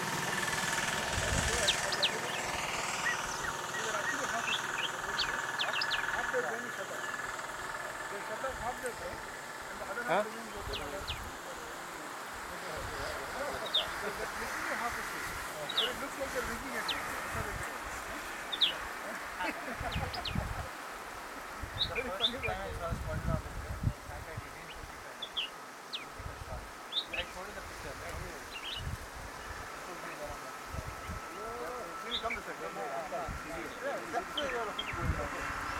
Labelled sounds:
Common Tailorbird (Orthotomus sutorius)
- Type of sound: call
- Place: Buddaguppe, Mandya, Karnataka, India
- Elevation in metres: 650
- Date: 2012-08-03
- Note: Variation of 1 to 2 noted calls between 2,000-6,000Hz